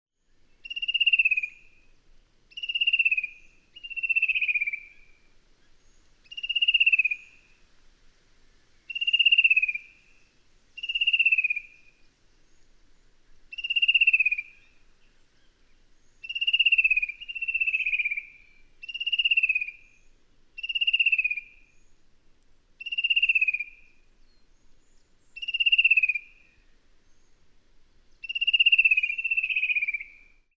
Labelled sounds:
Fan-tailed Cuckoo (Cacomantis flabelliformis)
- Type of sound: song
- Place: Cloudy Bay road, Bruny, Tasmania, Australia
- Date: 2023-10-31 18:00